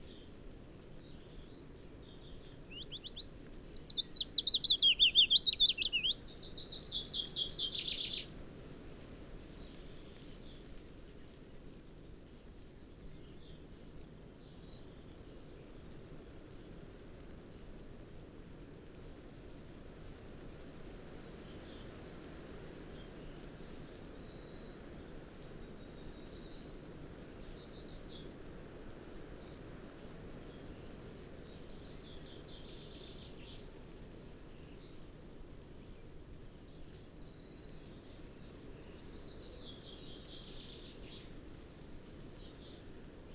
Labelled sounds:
Willow Warbler (Phylloscopus trochilus)
- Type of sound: song
- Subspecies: trochilus
- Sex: male
- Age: adult
- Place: Ryedale District, (near Weaverthorpe), North Yorkshire, England, United Kingdom
- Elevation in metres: 90
- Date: 2020-06-14 08:03
- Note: Willow warbler song ... dpa 4060s in parabolic to MixPre3 ... not edited ... background noise ... moisture falling from trees